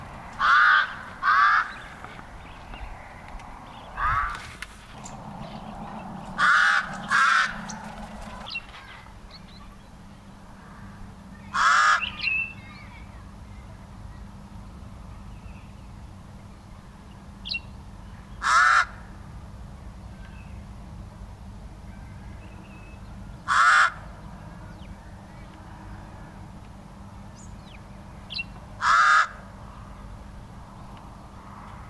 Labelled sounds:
Pied Crow (Corvus albus)
- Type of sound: call
- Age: adult
- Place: Lourierpark, on Jagersfontein dr, Bloemfontein, Free State, South Africa
- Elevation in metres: 1400
- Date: 2020-05-23 08:00